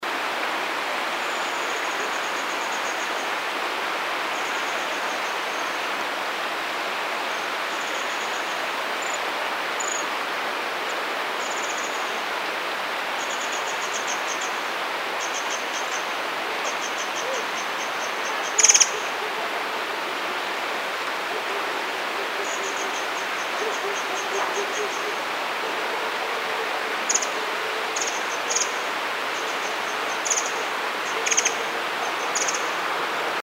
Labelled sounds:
Rufous Sibia (Heterophasia capistrata)
- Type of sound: alarm call, call
- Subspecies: bayleyi
- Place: Paro Chuu, Bhutan
- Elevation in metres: 2400
- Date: 2012-11-02 14:00
- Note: A large group seen near the river